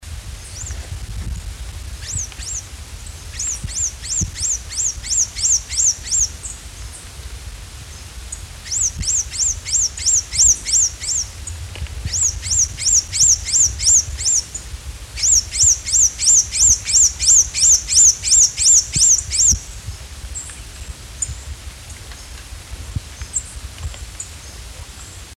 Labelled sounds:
Blue-winged Mountain Tanager (Anisognathus somptuosus)
- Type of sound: call
- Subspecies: cyanopterus
- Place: Cotopaxi: Costa Azul, Ecuador
- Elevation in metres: 2430
- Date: 1998-10-08 15:50